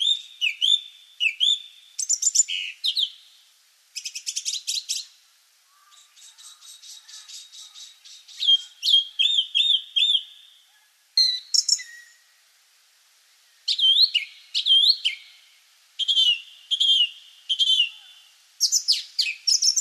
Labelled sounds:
Song Thrush (Turdus philomelos)
- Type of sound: song